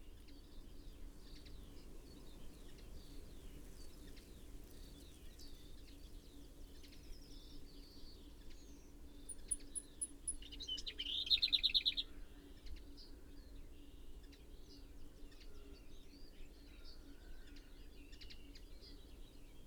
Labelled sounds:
Lesser Whitethroat (Curruca curruca)
- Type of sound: song